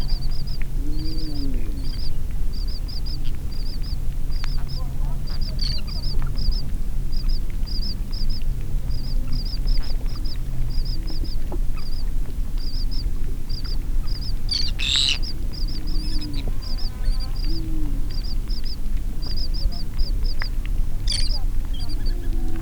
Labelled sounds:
Lesser Crested Tern (Thalasseus bengalensis)
- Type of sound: call